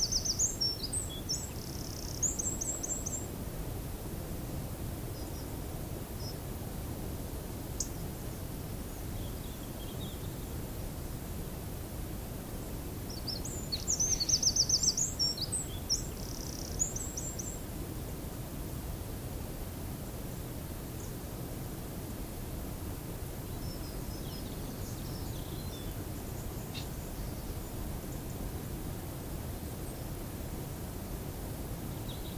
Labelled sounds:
Eurasian Reed Warbler (Acrocephalus scirpaceus)
- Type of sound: call